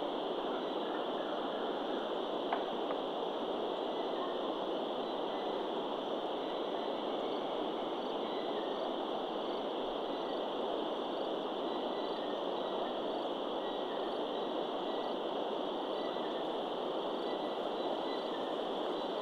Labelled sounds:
Usambara Eagle-Owl (Bubo vosseleri)
- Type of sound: song